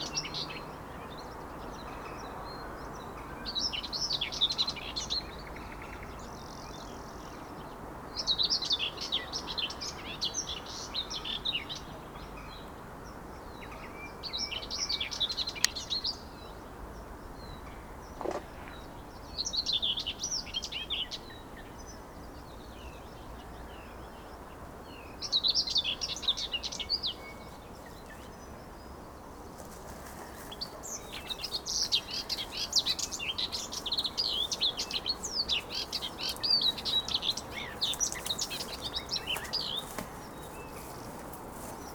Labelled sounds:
Common Whitethroat (Curruca communis)